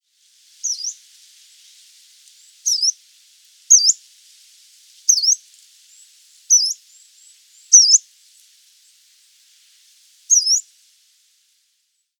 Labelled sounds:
Yellow-browed Warbler (Phylloscopus inornatus)
- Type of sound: call
- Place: De Koog, Texel, Noord-Holland, Netherlands
- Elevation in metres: 0
- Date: 2016-10-18 10:00